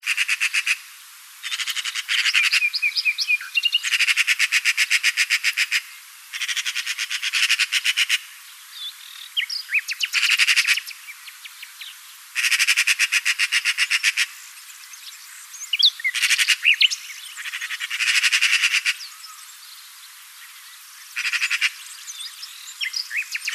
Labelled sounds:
Eurasian Magpie (Pica pica)
- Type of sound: call
- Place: La Palme, Aude, Languedoc-Roussillon, France
- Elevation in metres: 60
- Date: 2013-06-07 21:30